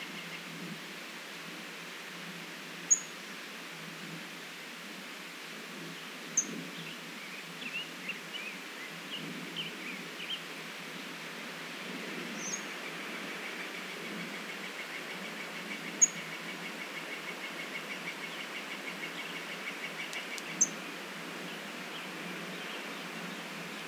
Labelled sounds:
Cordilleran Flycatcher (Empidonax occidentalis)
- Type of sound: call